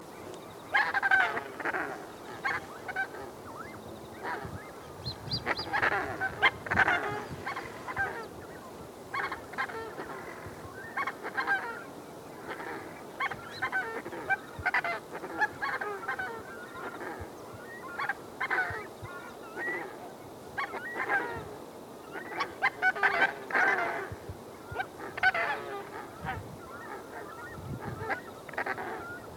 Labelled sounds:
Coscoroba Swan (Coscoroba coscoroba)
- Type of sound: call
- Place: Taim area, Rio Grande do Sul, Brazil
- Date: 2005-08-07 11:00
- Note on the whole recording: ID certainty 100%. (Archiv. tape 381 side B track 29 seq. A)